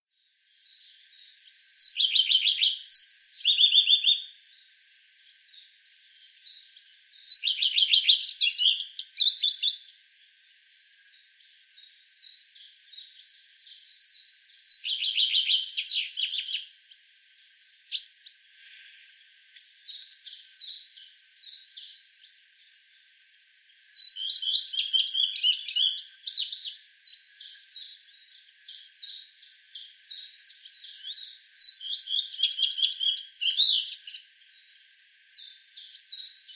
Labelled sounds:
Common Redstart (Phoenicurus phoenicurus)
- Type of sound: song
- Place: Heide-Ruesdorfer Moor 1, Dithmarschen, Schleswig-Holstein, Germany
- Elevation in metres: 0
- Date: 2013-04-20 10:31
- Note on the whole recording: At the rim between a small alder forest and meadows, with ditches and shrubs. Parts of the song predominated by Chaffinch, Robin or Great Tit omitted. Same bird as XC130929 and XC130935